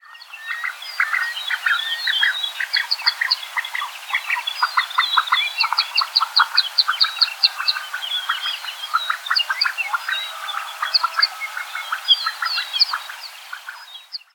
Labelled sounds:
Spur-winged Goose (Plectropterus gambensis)
- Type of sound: flight call
- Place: JB Marks Local Municipality, Southern DC, North West, South Africa
- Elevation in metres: 1500
- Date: 2019-12-11 06:30